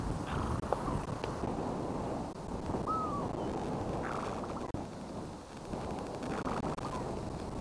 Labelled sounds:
Black-bellied Sandgrouse (Pterocles orientalis)
- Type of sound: flight call
- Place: Bardenas Reales, Navarra, Navarra, Spain
- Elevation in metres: 360
- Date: 2022-07-04 10:00